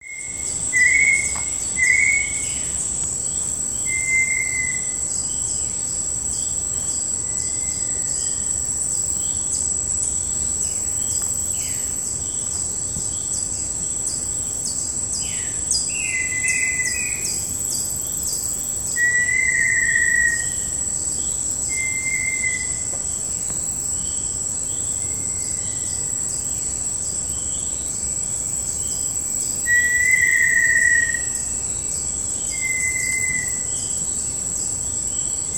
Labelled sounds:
Little Tinamou (Crypturellus soui)
- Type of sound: song
- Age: adult
- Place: Provincia de Darién, Panama
- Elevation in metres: 100
- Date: 2019-11-28 17:30
- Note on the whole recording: in dense forest near clearing, variable songs